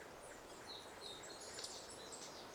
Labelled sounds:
Streak-headed Antbird (Drymophila striaticeps)
- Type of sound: song
- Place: San Sebastian de Palmitas, Vereda La Frisola, Colombia
- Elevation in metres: 2600
- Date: 2017-04-05 07:30